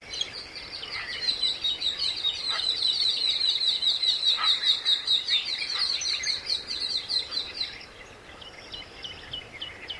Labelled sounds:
Yellow-billed Babbler (Argya affinis)
- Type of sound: call
- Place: Yala, Sri Lanka
- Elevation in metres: 10
- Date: 2013-12-02 06:00